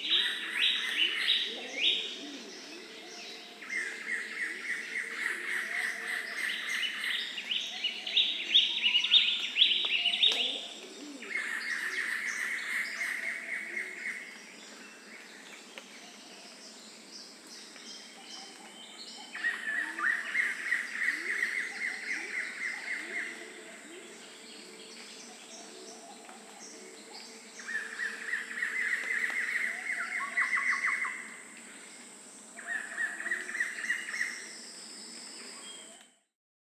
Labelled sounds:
Buff-breasted Paradise Kingfisher (Tanysiptera sylvia)
- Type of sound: song